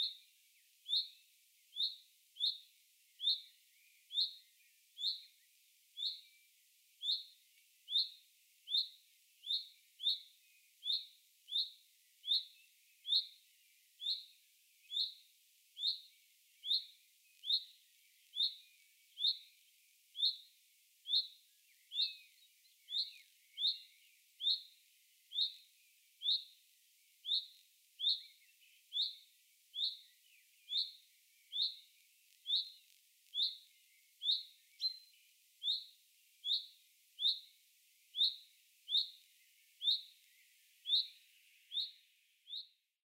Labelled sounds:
Common Chaffinch (Fringilla coelebs)
- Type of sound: call